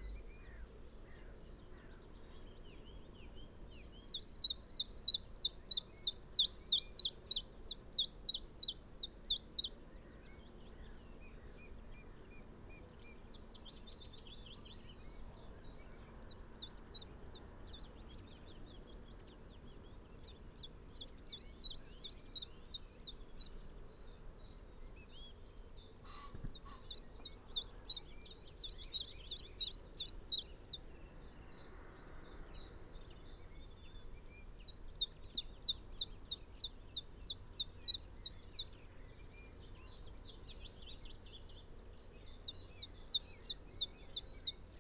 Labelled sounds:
Common Chiffchaff (Phylloscopus collybita)
- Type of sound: song